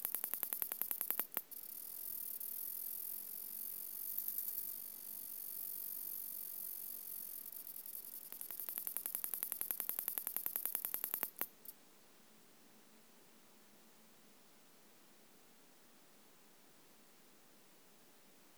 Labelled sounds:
Pacific Ducetia (Ducetia japonica)
- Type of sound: calling song